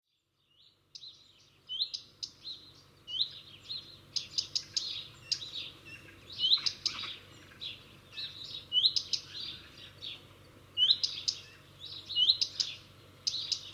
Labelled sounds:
Common Redstart (Phoenicurus phoenicurus)
- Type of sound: alarm call
- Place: Vehmaa, Vakka-Suomi, Finland
- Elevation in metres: 30
- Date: 2007-07-03 06:00